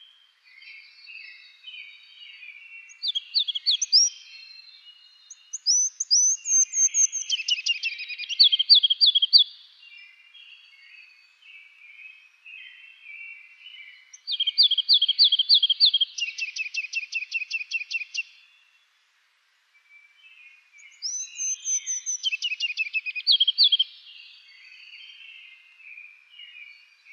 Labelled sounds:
Ruby-crowned Kinglet (Corthylio calendula)
- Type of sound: song